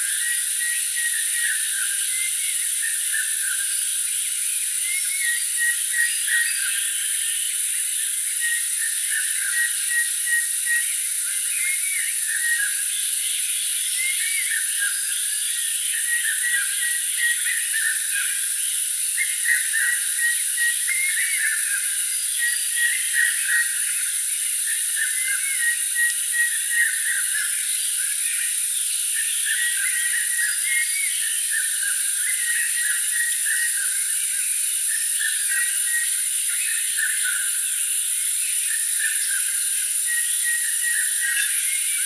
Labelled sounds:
Cape Batis (Batis capensis)
- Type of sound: call